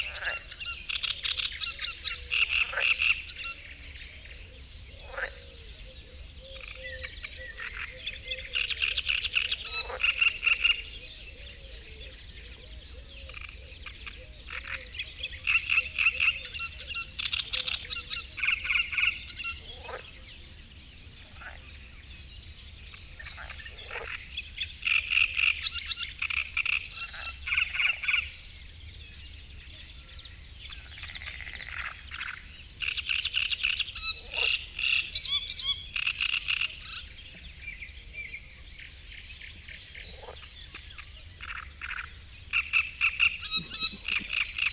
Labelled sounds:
Marsh Frog (Pelophylax ridibundus)
- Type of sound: advertisement call
- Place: Gmina Tykocin (near Kiermusy), Powiat białostocki, Podlaskie, Poland
- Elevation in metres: 100
- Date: 2014-05-14 04:25